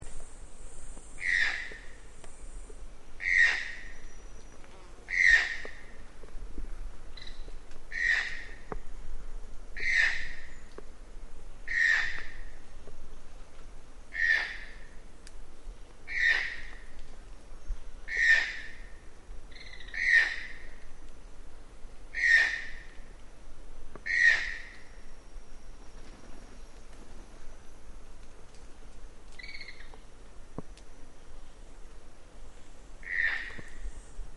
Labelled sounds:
Channel-billed Toucan (Ramphastos vitellinus)
- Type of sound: song
- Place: Reserva Ecológica de Guapi Açu (REGUA), RJ, Brazil
- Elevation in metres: 30
- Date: 2011-12-05 10:02
- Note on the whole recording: Spontaneous song from a pair of birds, in the subcanopy of the regrowing forest off the wetlands